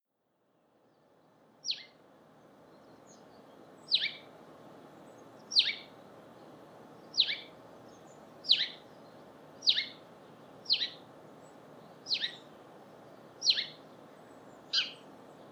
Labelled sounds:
House Sparrow (Passer domesticus)
- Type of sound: song
- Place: Arnhem, Arnhem, Gelderland, Netherlands
- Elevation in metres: 10
- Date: 2017-03-03 07:11